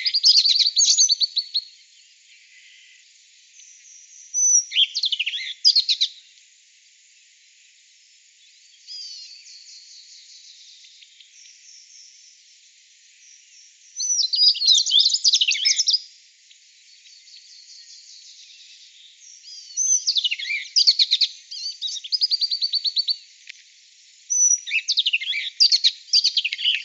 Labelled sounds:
Madagascar Magpie-Robin (Copsychus albospecularis)
- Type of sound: song